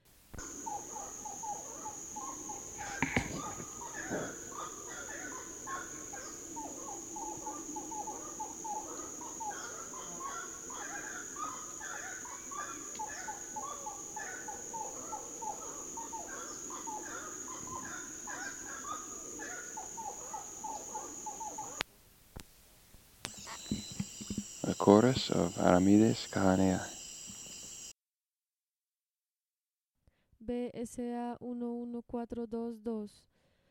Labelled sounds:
Grey-cowled Wood Rail (Aramides cajaneus)